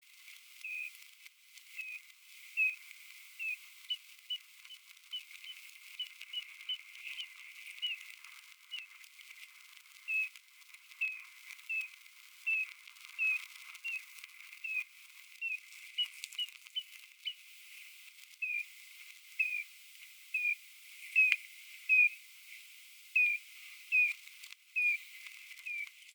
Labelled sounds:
Eurasian Dotterel (Charadrius morinellus)
- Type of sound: call, flight call
- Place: Gmina Iłowo-Osada (near Narzym), Działdowo County, Warmian-Masurian Voivodeship, Poland
- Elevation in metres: 160
- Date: 2013-08-17 09:00
- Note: Adult during migration. Bird calling in flight over the fields in search of the flock. Habitat: farmland. Recording fitered - very fast wind